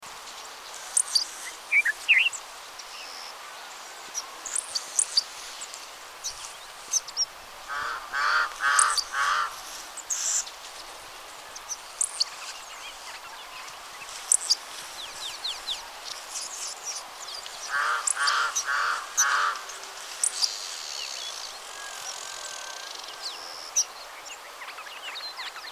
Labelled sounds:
Yellow-mantled Widowbird (Euplectes macroura)
- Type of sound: song
- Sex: male
- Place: Malawi, Lilongwe airport dambo, Central Region
- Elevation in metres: 1220
- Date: 2015-12-04 07:58